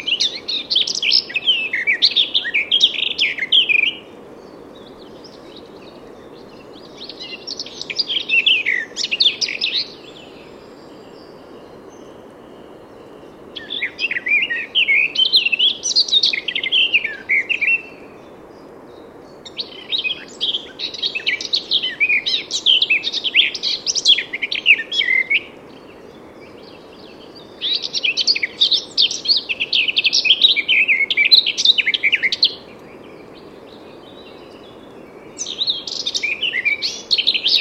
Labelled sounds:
Garden Warbler (Sylvia borin)
- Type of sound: song